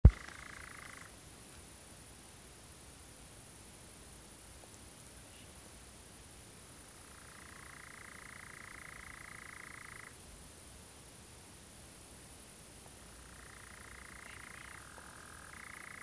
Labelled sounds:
European Nightjar (Caprimulgus europaeus)
- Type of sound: song
- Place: Puech de las Mourgues, Saint-Bauzille-de-Montmel, Hérault, Occitanie, France
- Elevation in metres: 260
- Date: 2020-06-20 21:30